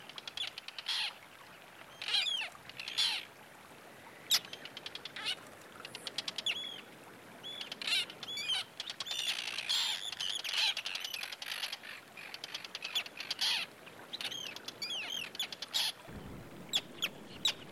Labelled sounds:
Arctic Tern (Sterna paradisaea)
- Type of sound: Call
- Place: Hotellneset, Longyearbyen, Norway
- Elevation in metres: 5
- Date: 2012-08-12 14:00
- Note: H4n Internal mics